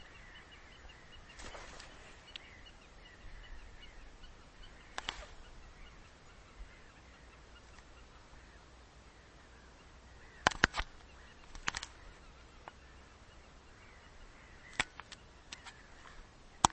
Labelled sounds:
Black-tailed Godwit (Limosa limosa)
- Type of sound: alarm call, flight call
- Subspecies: limosa
- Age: adult
- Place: Gmina Spytkowice (near Spytkowice), Powiat wadowicki, Małopolskie, Poland
- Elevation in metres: 220
- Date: 2021-04-18 12:00